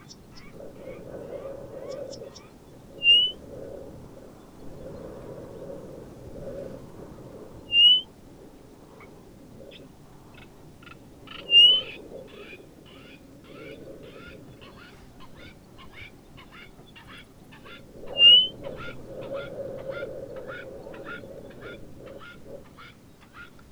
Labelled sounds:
Cape Longclaw (Macronyx capensis)
- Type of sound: call